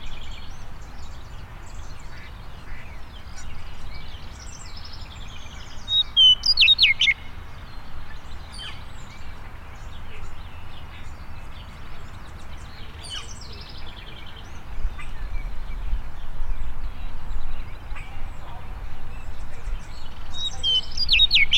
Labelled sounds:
Western Meadowlark (Sturnella neglecta)
- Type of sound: song